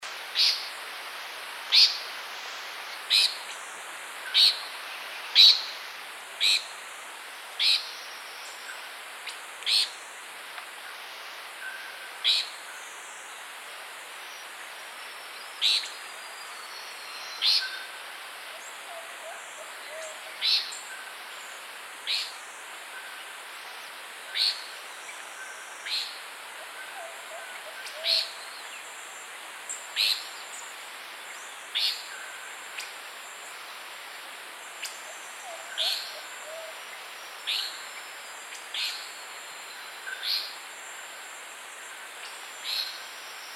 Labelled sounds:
Pale-browed Treehunter (Cichlocolaptes leucophrus)
- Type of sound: call
- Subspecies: holti
- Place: Serra da Bocaina, Bananal, São Paulo, Brazil
- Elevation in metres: 651
- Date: 1995-10-15 06:20